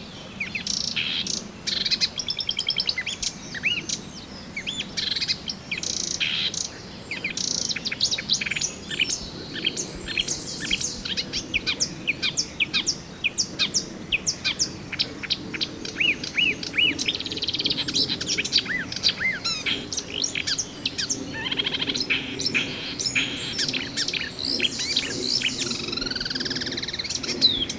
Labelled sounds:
Marsh Warbler (Acrocephalus palustris)
- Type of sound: song